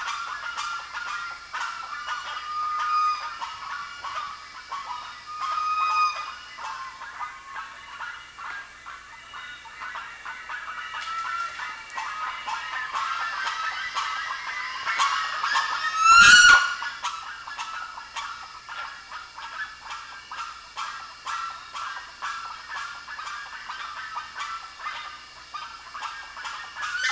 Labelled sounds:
Cauca Guan (Penelope perspicax)
- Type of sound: alarm call